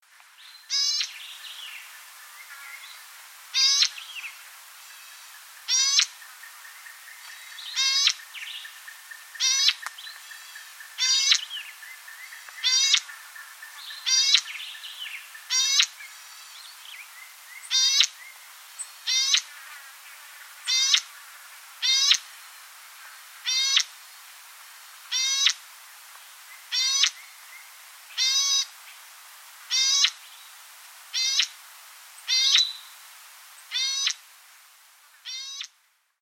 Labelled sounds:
Green-backed Camaroptera (Camaroptera brachyura)
- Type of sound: call
- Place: Port Alfred, Eastern Cape, South Africa
- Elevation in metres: 0
- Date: 2016-07-07 10:06